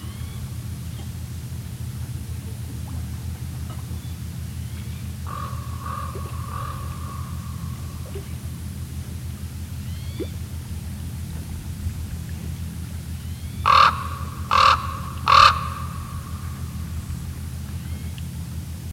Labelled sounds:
Northern Raven (Corvus corax)
- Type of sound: contact calls